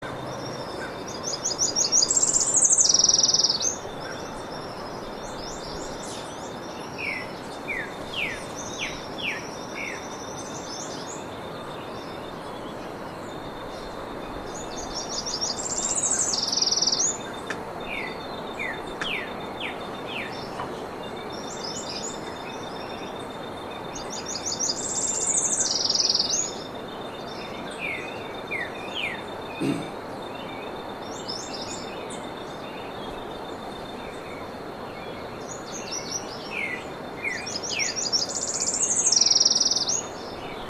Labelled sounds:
Tropical Parula (Setophaga pitiayumi)
- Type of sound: song
- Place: Parque Arqueologico San Agustin, Colombia
- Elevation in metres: 1700
- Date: 2016-08-09 07:30